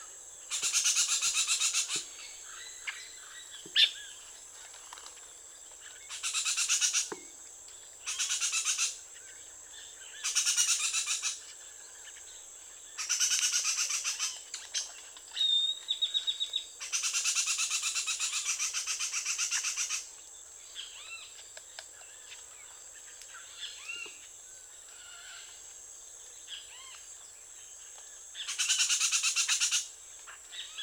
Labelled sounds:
Veracruz Wren (Campylorhynchus rufinucha)
- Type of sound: call
- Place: Anton Lizzardo, Alvarado, Veracruz, Mexico
- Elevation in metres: 40
- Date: 2020-08-26 08:30